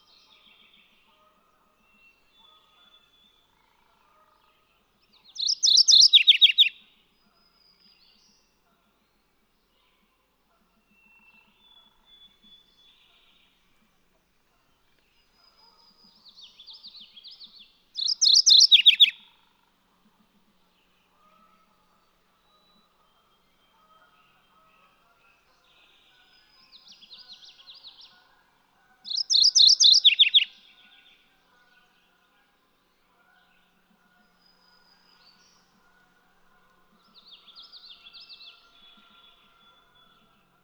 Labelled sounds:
Mourning Warbler (Geothlypis philadelphia)
- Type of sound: song